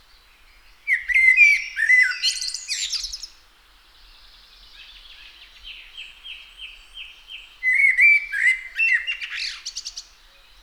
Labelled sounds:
Common Blackbird (Turdus merula)
- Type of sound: song